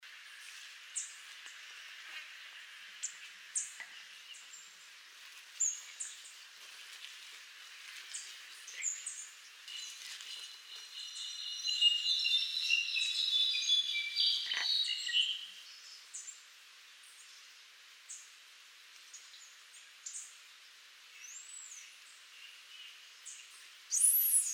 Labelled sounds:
Azure-rumped Tanager (Poecilostreptus cabanisi)
- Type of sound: call, song
- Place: Limonar, near El Triunfo, Chiapas, Mexico
- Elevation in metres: 1200
- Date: 2015-03-27 13:04
- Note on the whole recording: seen, the problem being I am not sure if all higher-pitched chips and seeps are this tanager; certainly the "songs" are after 0:20 (two) and at 0:51, and I think most of the calls early in the recording are as well